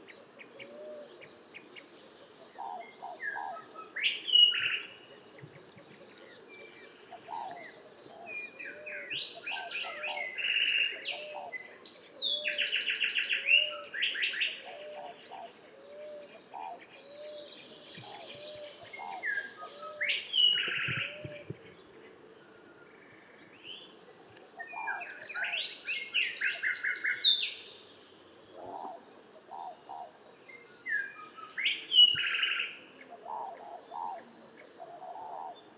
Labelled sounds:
Inca Dove (Columbina inca)